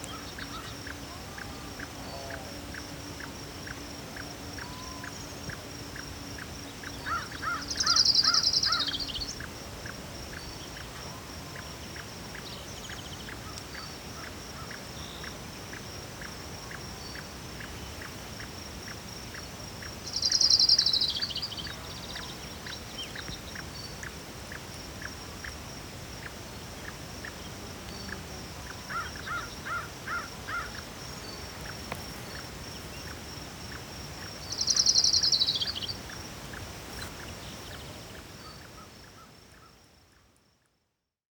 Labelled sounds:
Orange-crowned Warbler (Leiothlypis celata)
- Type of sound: song